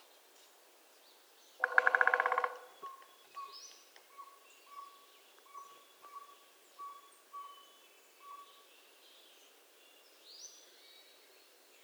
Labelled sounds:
Mountain Pygmy Owl (Glaucidium gnoma)
- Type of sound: call